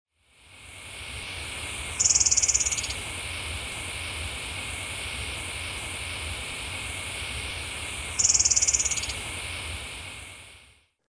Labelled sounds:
Foothill Stipplethroat (Epinecrophylla spodionota)
- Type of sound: call
- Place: Zamora-Chinchipe: Río Bombuscaro, Ecuador
- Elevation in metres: 1000
- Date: 1995-10-23